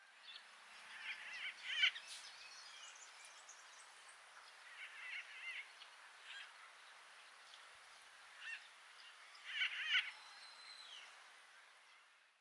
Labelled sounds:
Greater Blue-eared Starling (Lamprotornis chalybaeus)
- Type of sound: call
- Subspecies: chalybaeus
- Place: Langue de Barbarie NP, Saint-Louis, Senegal
- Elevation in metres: 0
- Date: 2015-04-04 10:30
- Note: Several birds calling while perched